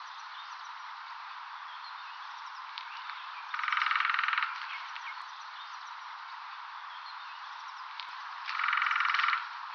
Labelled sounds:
Lesser Spotted Woodpecker (Dryobates minor)
- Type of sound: drumming
- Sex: male
- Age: adult
- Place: Middleton Lakes RSPB, Staffordshire, England, United Kingdom
- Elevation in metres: 60
- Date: 2022-02-11 08:00